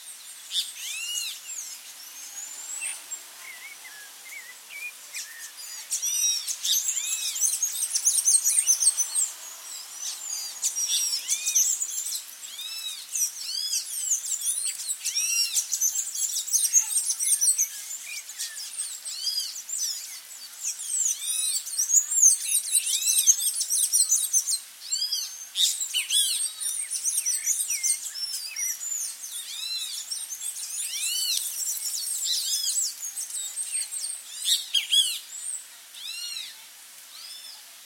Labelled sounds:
Blue-grey Tanager (Thraupis episcopus)
- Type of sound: song